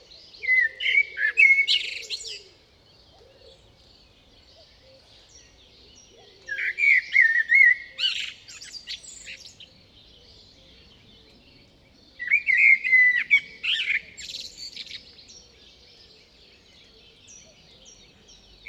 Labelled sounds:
Common Blackbird (Turdus merula)
- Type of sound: song